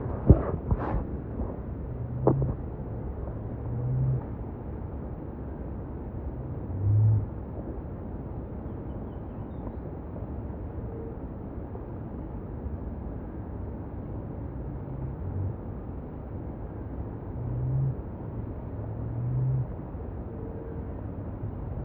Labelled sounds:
Great Curassow (Crax rubra)
- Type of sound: song
- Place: San Francisco, Santa Bárbara, Suchitepéquez, Guatemala
- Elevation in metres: 750
- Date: 2023-02-06 06:00
- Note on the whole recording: very difficult to hear